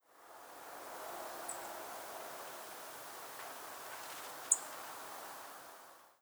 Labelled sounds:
Song Thrush (Turdus philomelos)
- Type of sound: flight call, nocturnal flight call
- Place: Tartu, Tartu City, Tartu maakond, Estonia
- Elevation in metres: 70
- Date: 2019-08-31 23:30